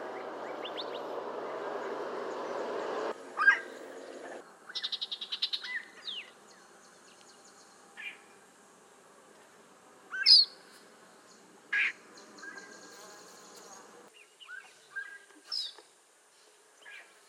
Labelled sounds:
Elegant Quail (Callipepla douglasii)